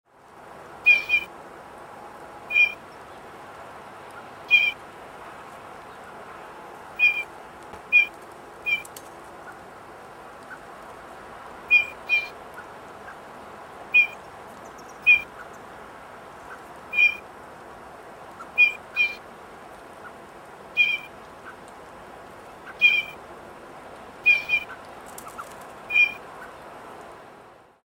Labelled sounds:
Eurasian Bullfinch (Pyrrhula pyrrhula)
- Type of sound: call
- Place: Potočari, Srebrenica, Bosnia Herzegovina
- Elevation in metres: 280
- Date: 2018-04-21 13:00
- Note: Zimovka